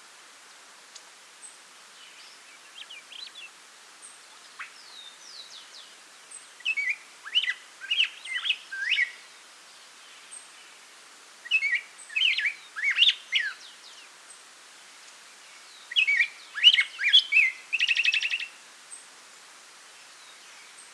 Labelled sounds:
Black-backed Grosbeak (Pheucticus aureoventris)
- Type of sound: song